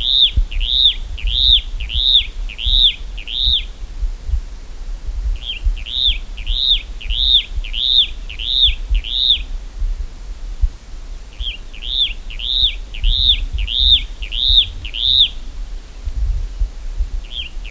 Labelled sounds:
Javan Bush Warbler (Locustella montis)
- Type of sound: song